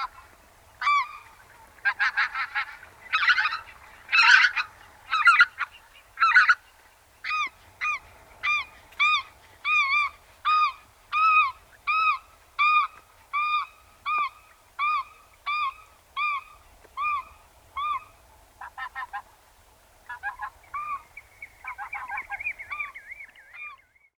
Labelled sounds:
Greater White-fronted Goose (Anser albifrons)
- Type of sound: call